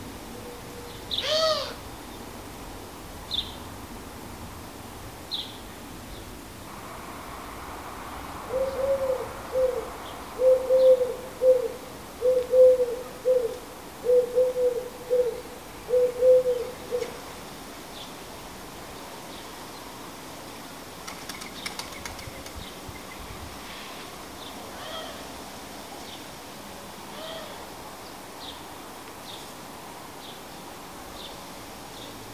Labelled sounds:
Eurasian Collared Dove (Streptopelia decaocto)
- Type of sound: flight call, song
- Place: Quinta dos Pinheiros, Lagos, Faro, Portugal
- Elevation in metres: 30
- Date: 2014-08-20 10:40